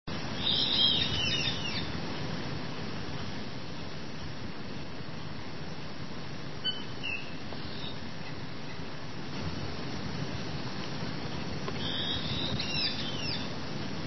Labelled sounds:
Black-headed Parrot (Pionites melanocephalus)
- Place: Jau National Park, Amazonas State, Brazil
- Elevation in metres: 30
- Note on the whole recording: At least three birds singing perched